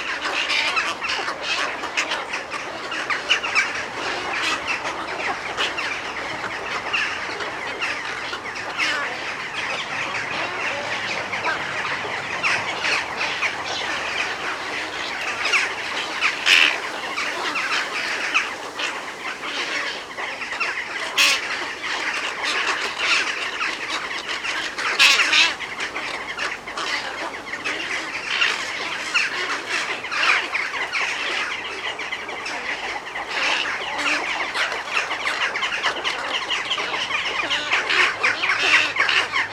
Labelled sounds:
Western Cattle Egret (Bubulcus ibis)